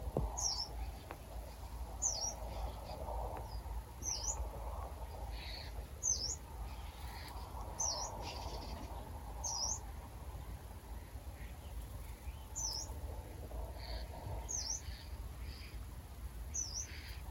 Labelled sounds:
Yellow-browed Warbler (Phylloscopus inornatus)
- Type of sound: call
- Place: Uyeasound, Shetland Islands, Scotland, United Kingdom
- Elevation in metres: 10
- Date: 2022-09-29 08:30